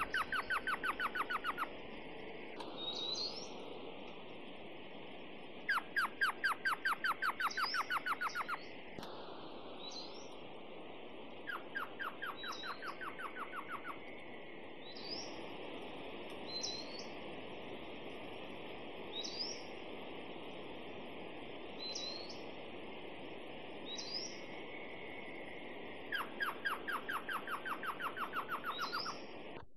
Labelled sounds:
Black Antshrike (Thamnophilus nigriceps)
- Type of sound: song
- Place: middle Bayano River valley, Panama province, Panama
- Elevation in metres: 50
- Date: 2011-04-15 15:00